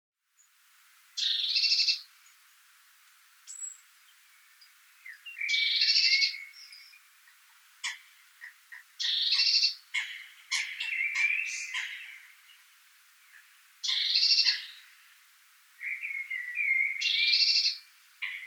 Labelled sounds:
Eurasian Blue Tit (Cyanistes caeruleus)
- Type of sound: alarm call, call
- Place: Zuidoost Singelsgracht e.o., Den Haag, ZH, Netherlands
- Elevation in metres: 0
- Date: 2015-04-08 06:15
- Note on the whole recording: A series of churring calls in front of nesting box as if it was song. Strange acoustic because recorded from ca 3m from my bedroom with a window ajar. Alarm at 1:00. Also some very high notes. Same bird as XC263715